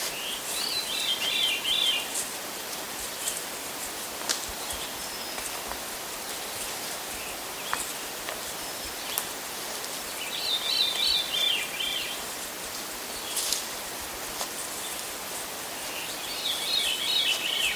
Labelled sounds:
Veery (Catharus fuscescens)
- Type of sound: song